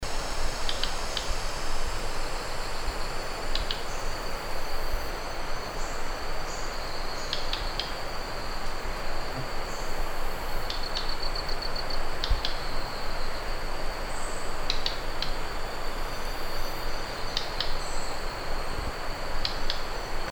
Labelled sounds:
Siberian Blue Robin (Larvivora cyane)
- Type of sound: call
- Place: Ulu Mudah, Kedah (nr Earth Lodge), Malaysia
- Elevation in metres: 120
- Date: 2011-11-13 09:30